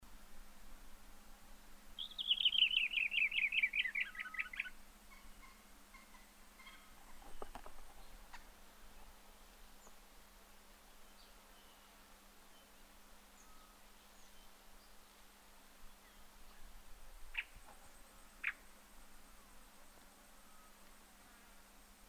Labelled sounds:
Brown-crowned Tchagra (Tchagra australis)
- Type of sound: song
- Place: Mpala Safari Lodge, South Africa
- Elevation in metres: 360
- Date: 2018-11-11 16:10